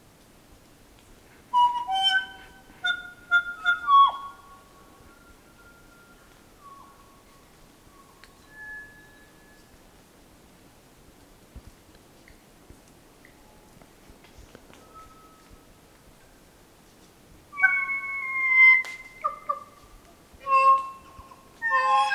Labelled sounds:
North Island Kokako (Callaeas wilsoni)